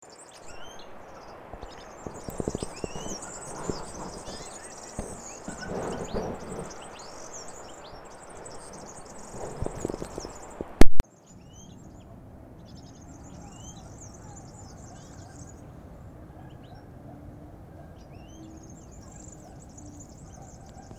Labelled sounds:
European Serin (Serinus serinus)
- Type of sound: song
- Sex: male
- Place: Baix Llobregat (near Sant Boi de Llobregat), Barcelona, Catalunya, Spain
- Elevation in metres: 60
- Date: 2020-01-12 09:00